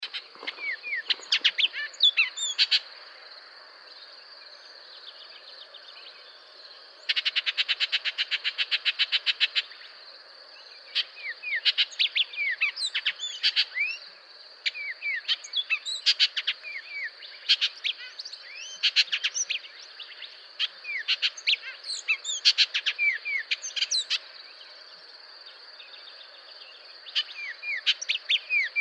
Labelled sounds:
Bullock's Oriole (Icterus bullockii)
- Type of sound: call, dawn song
- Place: Portal, Arizona, United States
- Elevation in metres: 1400
- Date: 2014-07-18 04:48
- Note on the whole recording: adult male usually singing near the top of short (2m) mesquites, but not on top; at least 12 changes of perch during this recording, and I moved once, so many changes in recording background as well (hence in quality; recording best after 1:35); what sound like excited flight/chase calls faintly audible around 1:16, suggesting that one of the gaps in song was because of an interaction; 1st recording of this individual on this date